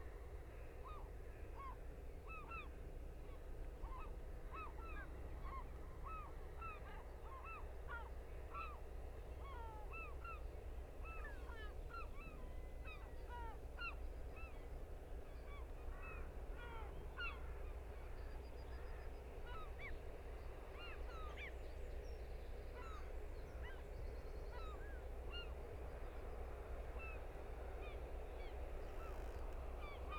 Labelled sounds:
European Herring Gull (Larus argentatus)
- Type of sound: call, flight call
- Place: Ryedale District (near Helperthorpe), North Yorkshire, England, United Kingdom
- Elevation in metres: 80
- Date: 2017-03-26 07:46
- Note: Herring gull calls ... not filtered ... parabolic ... background noise